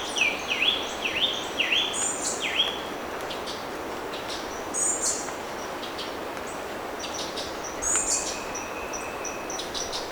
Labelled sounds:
Ochre-breasted Tanager (Chlorothraupis stolzmanni)